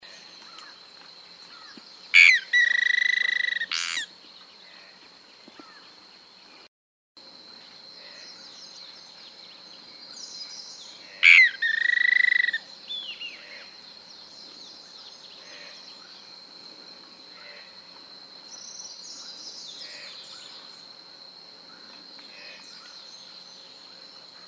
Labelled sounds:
Swainson's Flycatcher (Myiarchus swainsoni)
- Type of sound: song
- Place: Conceicao de Ibitipoca, MG, Brazil
- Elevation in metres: 1200
- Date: 2001-03-14 06:29
- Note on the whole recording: Single bird in tree at forest edge. 'Churr' and trill. 2 mins excised between the first and second vocalizations